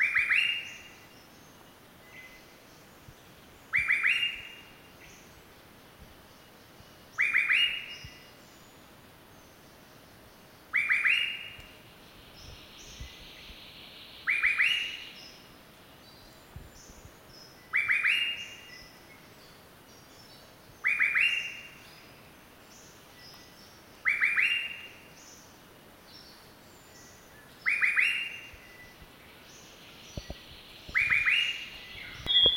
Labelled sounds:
Fülleborn's Boubou (Laniarius fuelleborni)